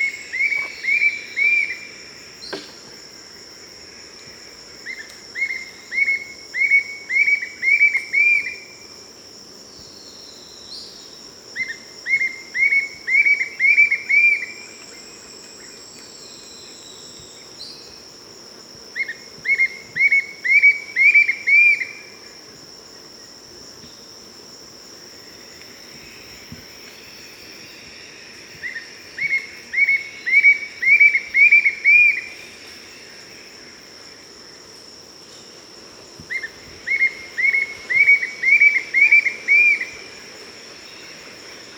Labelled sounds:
Bright-rumped Attila (Attila spadiceus)
- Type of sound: song